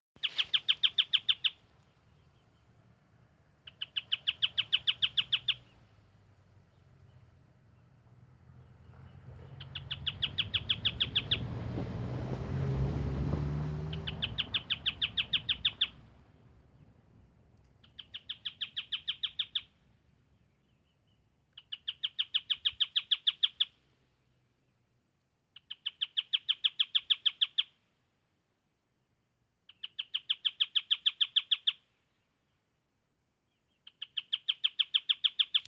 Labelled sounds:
Ochre-flanked Tapaculo (Eugralla paradoxa)
- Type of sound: song
- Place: Huiliches, Neuquén, Argentina
- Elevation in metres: 1100
- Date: 2018-01-13 10:00
- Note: Grabado con el whatsapp del celular, no tenía grabador